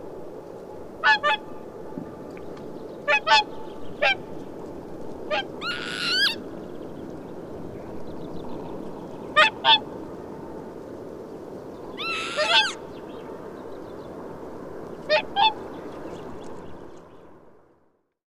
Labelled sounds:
Whooper Swan (Cygnus cygnus)